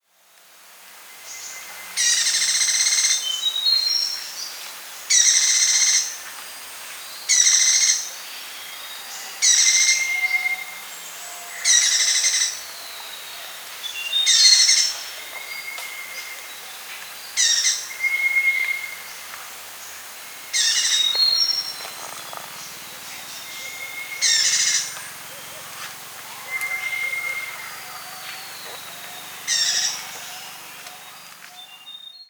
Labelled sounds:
Dark-necked Tailorbird (Orthotomus atrogularis)
- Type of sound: call
- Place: Khlong Yee Substation, Khlong Saeng Wildlife Sanctuary, Suratthani Province, Thailand
- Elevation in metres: 100
- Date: 2016-03-28 06:45